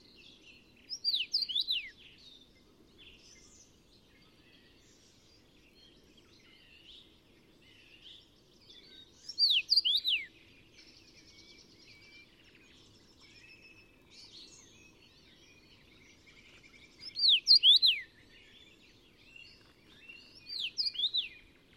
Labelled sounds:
Common Rosefinch (Carpodacus erythrinus)
- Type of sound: song
- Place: Ventlinge strand, Öland, Sweden
- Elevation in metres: 0
- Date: 2019-05-19 09:00